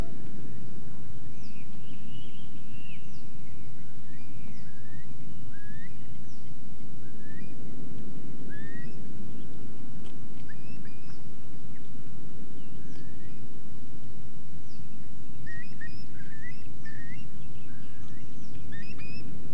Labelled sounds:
Eurasian Curlew (Numenius arquata)
- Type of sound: flight call
- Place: Tacumshane, Wexford, County Wexford, Ireland
- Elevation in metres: 0
- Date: 2022-03-17 06:30